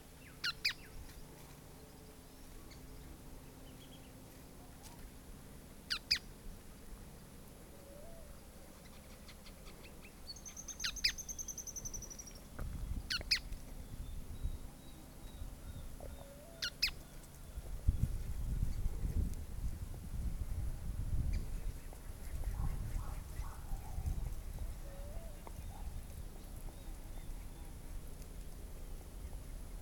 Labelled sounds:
Hoary-throated Spinetail (Synallaxis kollari)
- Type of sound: song